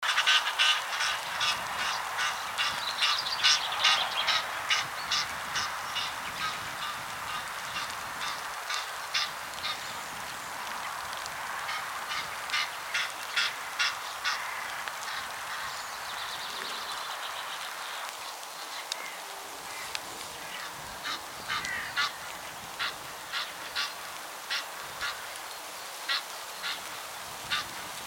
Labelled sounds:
Egyptian Goose (Alopochen aegyptiaca)
- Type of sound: call
- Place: Send, Surrey, England, United Kingdom
- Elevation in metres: 20
- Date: 2005-03-02 11:30